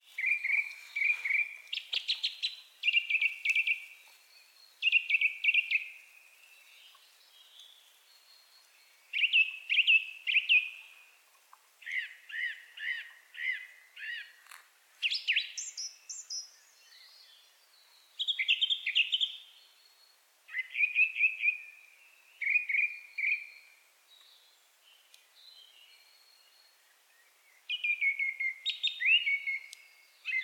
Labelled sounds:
Song Thrush (Turdus philomelos)
- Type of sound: song
- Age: adult
- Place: Gmina Radków (near Szczytna), kłodzki, Województwo dolnośląskie, Poland
- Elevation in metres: 700
- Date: 2022-05-16 19:40
- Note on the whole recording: boreal forest with spruce mainly